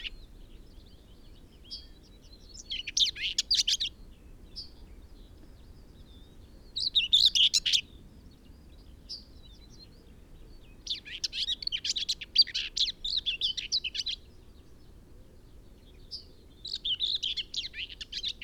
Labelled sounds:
Common Whitethroat (Curruca communis)
- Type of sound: song
- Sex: male
- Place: Ryedale District (near Helperthorpe), North Yorkshire, England, United Kingdom
- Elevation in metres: 80
- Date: 2014-05-02 06:40